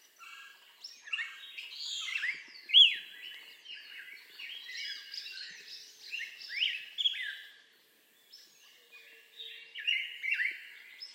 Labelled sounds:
Yellow Grosbeak (Pheucticus chrysopeplus)
- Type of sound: dawn song